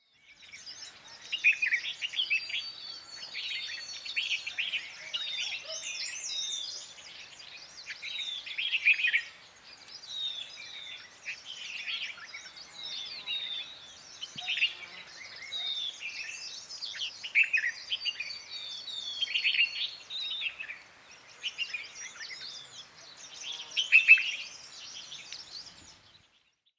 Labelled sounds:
Himalayan Bulbul (Pycnonotus leucogenys)
- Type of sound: call, song
- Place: Kathmandu (near Sundarijal), Bagmati, Central Region, Nepal
- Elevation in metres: 2200
- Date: 2013-03-28 09:30